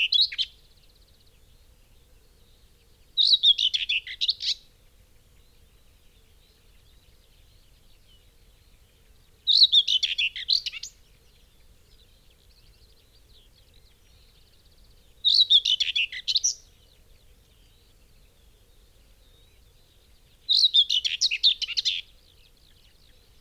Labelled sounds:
Common Whitethroat (Curruca communis)